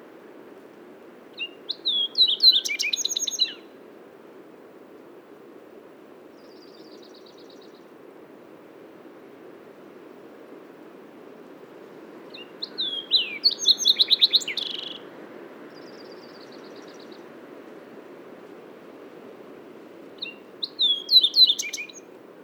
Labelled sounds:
Thick-billed Fox Sparrow (Passerella megarhyncha)
- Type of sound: song